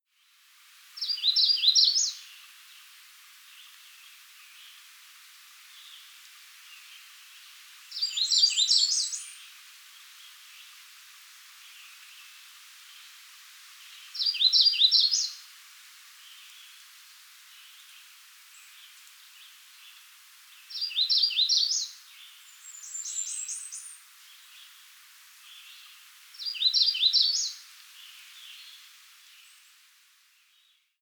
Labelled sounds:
Magnolia Warbler (Setophaga magnolia)
- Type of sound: song
- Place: Locust Spring, Blue Grass, Highland County, Virginia, United States
- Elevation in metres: 1100
- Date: 2017-06-03 09:30
- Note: Field Number: VA2017 JRS 57; canopy of pine stand; same individual as XC501243